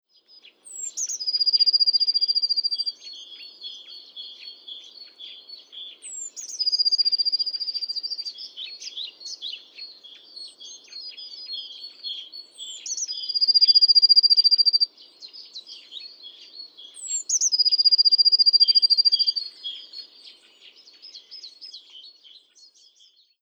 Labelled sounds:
Eurasian Blue Tit (Cyanistes caeruleus)
- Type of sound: song
- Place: Källedalen, Fröstorp, Tibro, Västergötland, Sweden
- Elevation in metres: 140
- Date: 2018-05-03 04:44